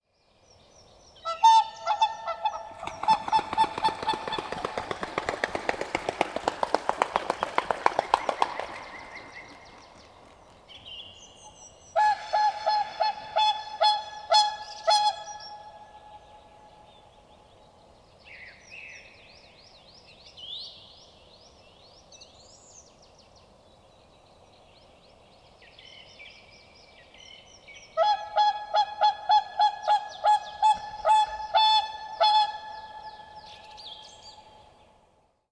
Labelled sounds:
Whooper Swan (Cygnus cygnus)
- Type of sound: call
- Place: Malå Municipality, Västerbottens län, Sweden
- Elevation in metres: 380
- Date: 2020-05-26 04:30